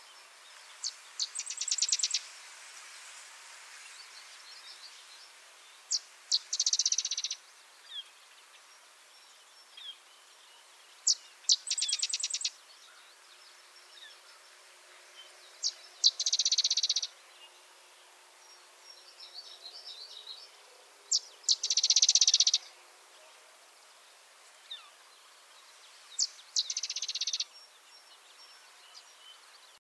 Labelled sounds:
Sedge Wren (Cistothorus stellaris)